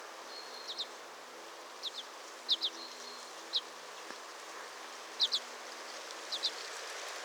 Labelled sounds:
Lesser Redpoll (Acanthis cabaret)
- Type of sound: flight call
- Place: Saint-Léger-en-Yvelines, Yvelines, Île-de-France, France
- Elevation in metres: 130
- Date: 2021-02-14 08:00